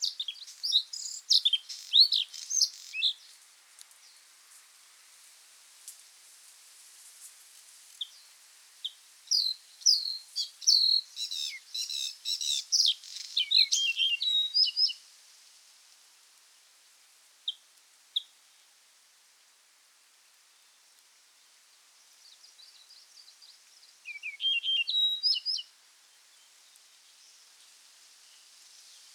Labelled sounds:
Bluethroat (Luscinia svecica)
- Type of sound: song